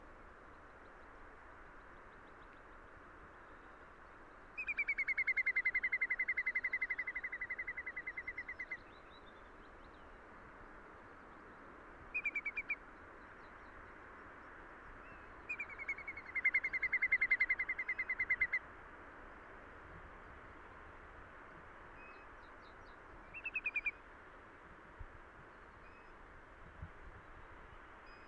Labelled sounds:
Eurasian Whimbrel (Numenius phaeopus)
- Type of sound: song
- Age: adult
- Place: Marsevaggie Valley, Sorsele Municipality, Västerbottens län, Sweden
- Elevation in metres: 850
- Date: 2021-06-19 03:34